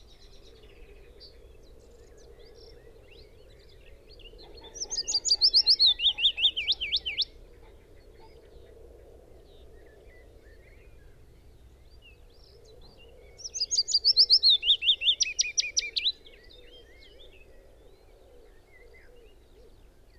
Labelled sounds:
Willow Warbler (Phylloscopus trochilus)
- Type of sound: song